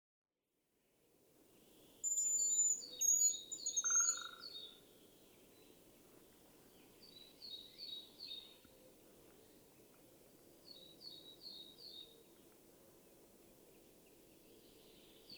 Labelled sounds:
Hazel Grouse (Tetrastes bonasia)
- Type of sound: song
- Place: Høsbjør, Ringsaker, County of Hedmark, Norway
- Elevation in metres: 350
- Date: 2018-04-14 09:41